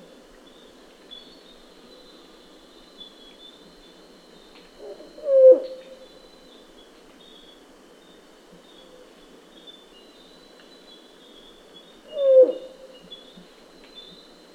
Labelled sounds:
Zigzag Heron (Zebrilus undulatus)
- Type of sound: song